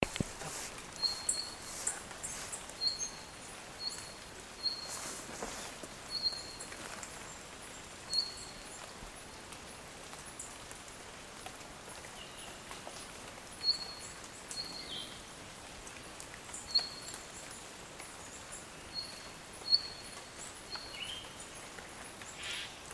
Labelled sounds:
Black-collared Jay (Cyanolyca armillata)
- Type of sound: call
- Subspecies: armillata
- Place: Gachalá, Cundinamarca, Colombia
- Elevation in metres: 2100
- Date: 2018-05-05 07:53